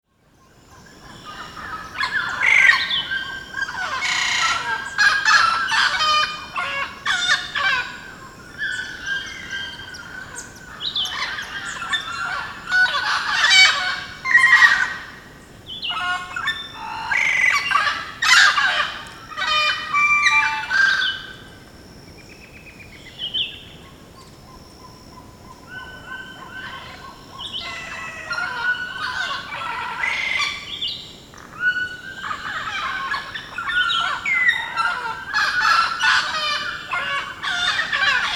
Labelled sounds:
Southern Mealy Amazon (Amazona farinosa)
- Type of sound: song
- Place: Kourou, Petit Saut (route forestière crique eau claire), French Guiana
- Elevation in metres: 45
- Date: 2011-09-01